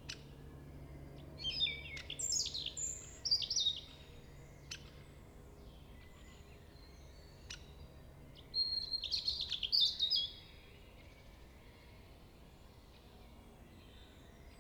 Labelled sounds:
European Robin (Erithacus rubecula)
- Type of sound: song